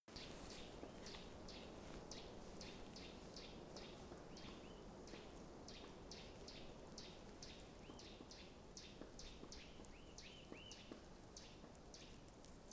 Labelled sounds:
Eurasian Nuthatch (Sitta europaea)
- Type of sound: song
- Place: Bratislava, Bratislava III, Bratislava Region, Slovakia
- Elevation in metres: 360
- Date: 2022-02-26 11:45